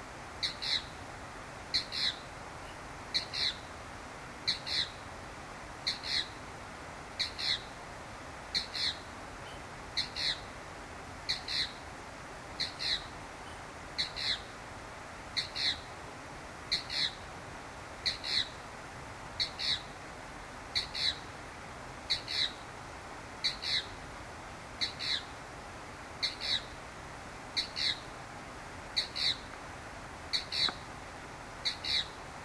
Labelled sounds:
White-browed Tapaculo (Scytalopus superciliaris)
- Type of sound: song